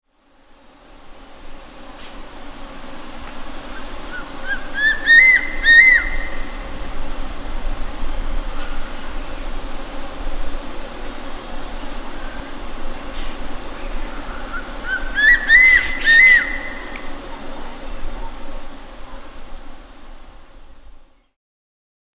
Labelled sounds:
Crested Serpent Eagle (Spilornis cheela)
- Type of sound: song
- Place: Ba Be, Vietnam
- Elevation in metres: 150